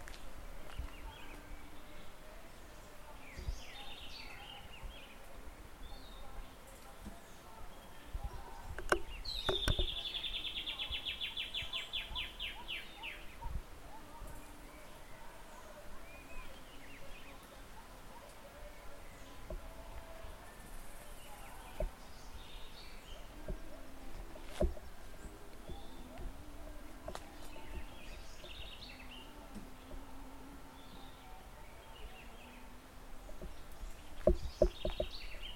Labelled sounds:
White-bellied Antbird (Myrmeciza longipes)
- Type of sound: song